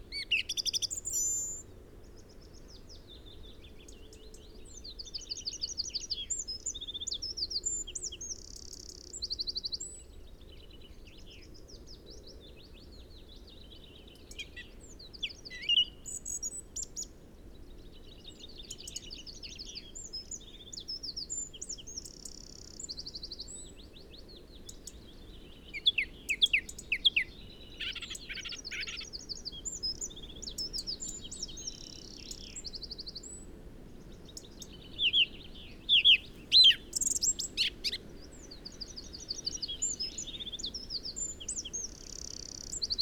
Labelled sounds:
Song Thrush (Turdus philomelos)
- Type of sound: song